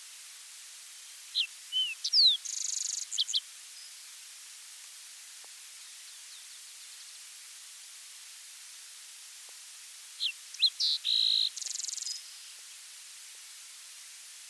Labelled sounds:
Green-tailed Towhee (Pipilo chlorurus)
- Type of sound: song